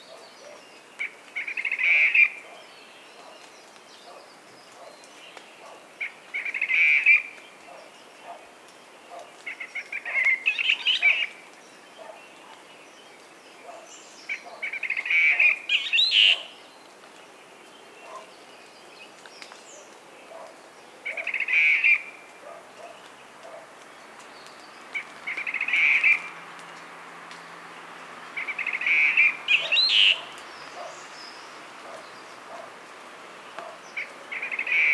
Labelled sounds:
Reunion Bulbul (Hypsipetes borbonicus)
- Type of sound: song